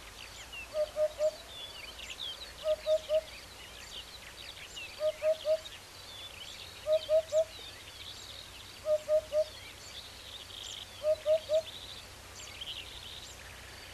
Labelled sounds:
Eurasian Hoopoe (Upupa epops)
- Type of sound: song